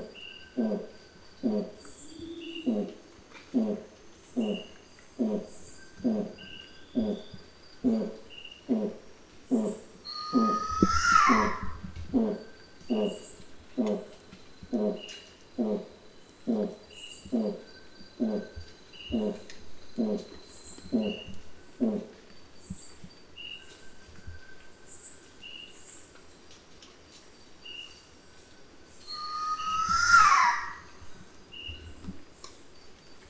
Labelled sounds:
Brown Wood Owl (Strix leptogrammica)
- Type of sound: call